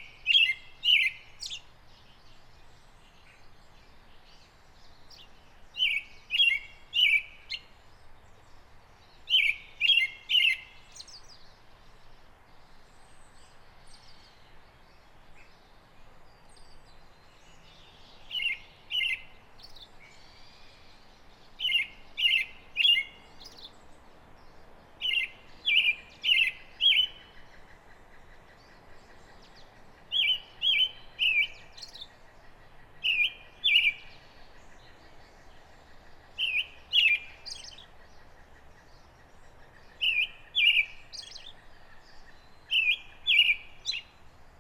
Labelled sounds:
American Robin (Turdus migratorius)
- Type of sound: song